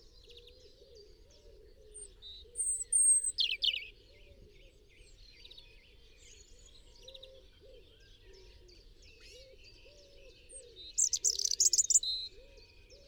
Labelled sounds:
European Robin (Erithacus rubecula)
- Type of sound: song